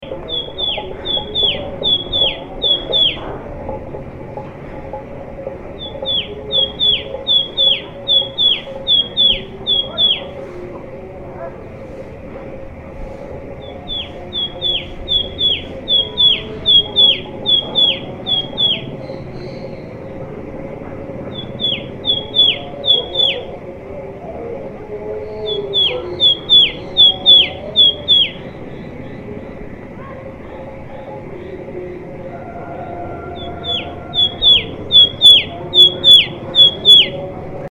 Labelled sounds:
Green-backed Tit (Parus monticolus)
- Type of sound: song
- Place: Nainital Zoo campus, India
- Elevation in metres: 2150
- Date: 2017-01-21 10:30